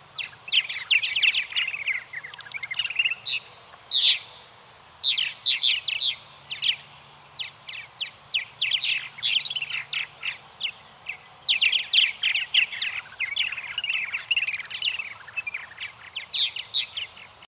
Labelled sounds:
Purple Martin (Progne subis)